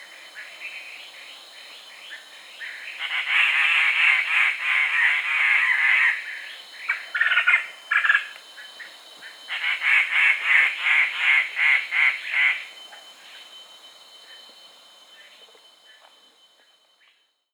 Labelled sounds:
Grey Treepie (Dendrocitta formosae)
- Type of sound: call